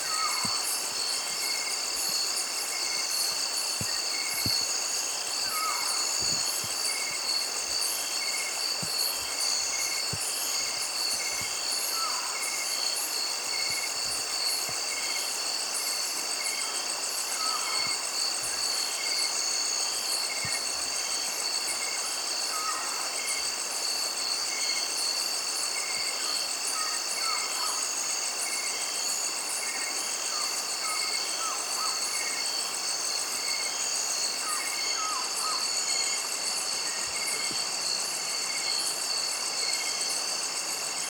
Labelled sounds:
Romblon Hawk-Owl (Ninox spilonotus)